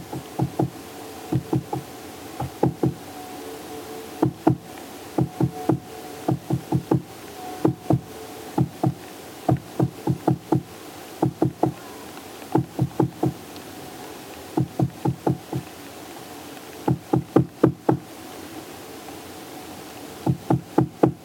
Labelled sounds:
Black Woodpecker (Dryocopus martius)
- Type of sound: drumming